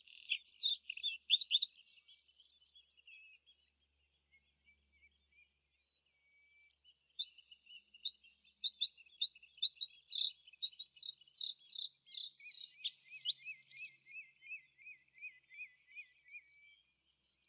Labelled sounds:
Bluethroat (Luscinia svecica)